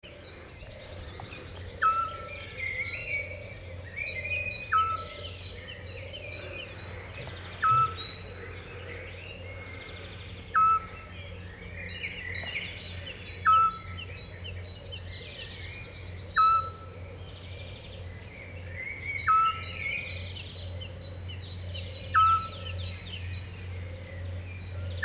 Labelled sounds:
Eurasian Scops Owl (Otus scops)
- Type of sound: song
- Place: Comacchio (near Lido di Spina), Provincia di Ferrara, Emilia-Romagna, Italy
- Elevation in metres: 0
- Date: 2017-05-20 04:30